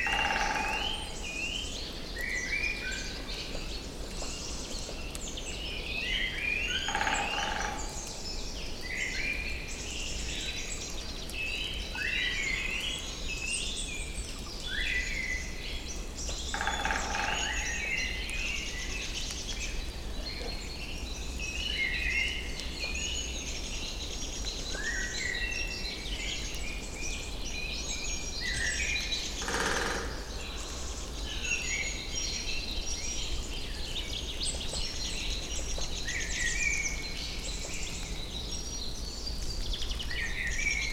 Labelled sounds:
Great Spotted Woodpecker (Dendrocopos major)